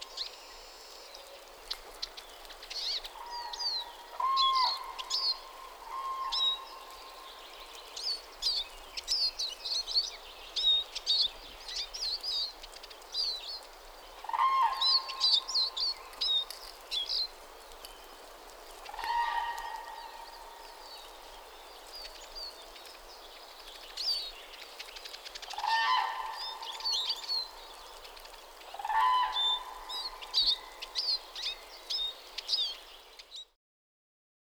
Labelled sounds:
Eurasian Siskin (Spinus spinus)